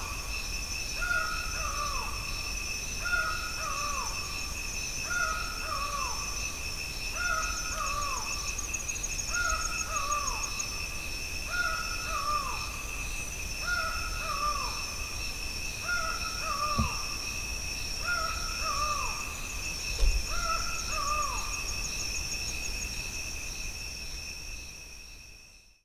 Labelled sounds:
Laughing Falcon (Herpetotheres cachinnans)
- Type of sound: song